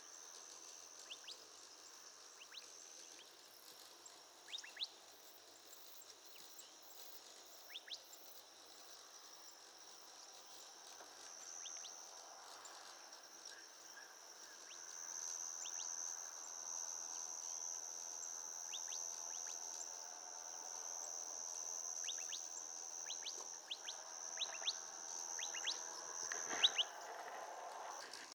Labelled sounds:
Curve-billed Thrasher (Toxostoma curvirostre)
- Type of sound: call